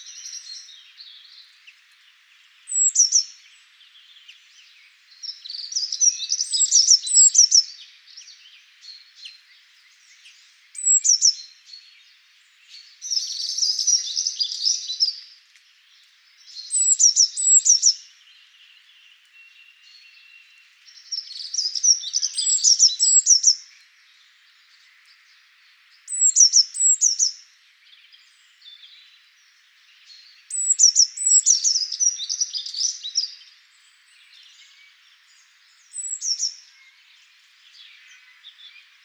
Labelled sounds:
Eurasian Blue Tit (Cyanistes caeruleus)
- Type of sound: call